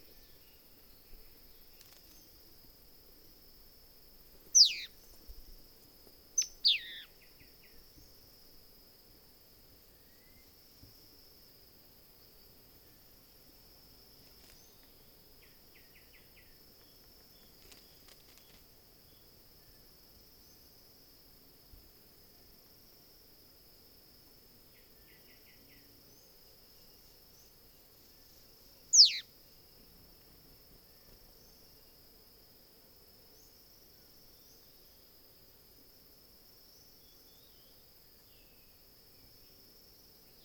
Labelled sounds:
Greenish Elaenia (Myiopagis viridicata)
- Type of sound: song
- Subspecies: viridicata
- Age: adult
- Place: Poções, Bahia, Brazil
- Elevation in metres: 950
- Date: 2023-03-20 8:00